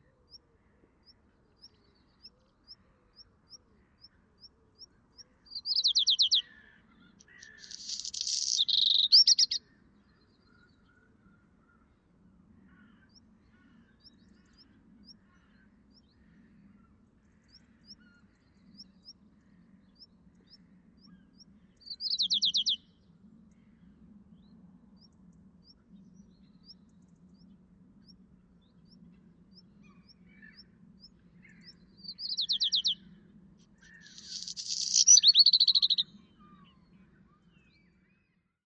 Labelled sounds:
Black Redstart (Phoenicurus ochruros)
- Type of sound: song